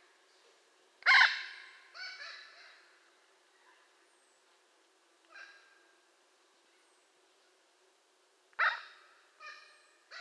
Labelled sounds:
Thick-billed Parrot (Rhynchopsitta pachyrhyncha)
- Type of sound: call